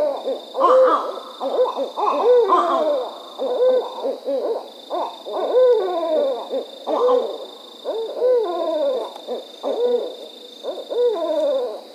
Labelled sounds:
Barred Owl (Strix varia)